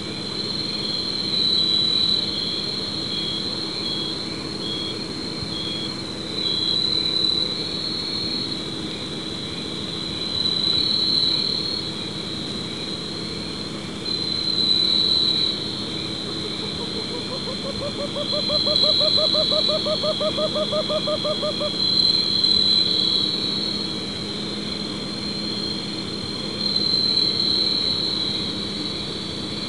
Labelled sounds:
Cinnamon Screech Owl (Megascops petersoni)
- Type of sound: song